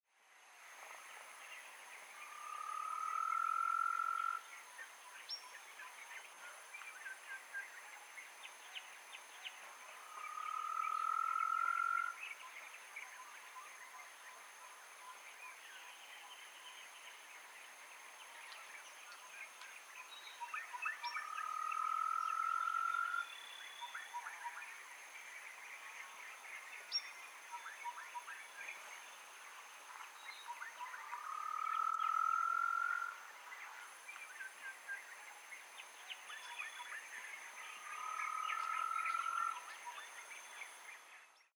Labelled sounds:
Grauer's Warbler (Graueria vittata)
- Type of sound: song
- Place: Ruhija, Bwindi Impenetrable Forest, Kisoro, Western Region, Uganda
- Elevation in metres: 2400
- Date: 2015-02-27 17:00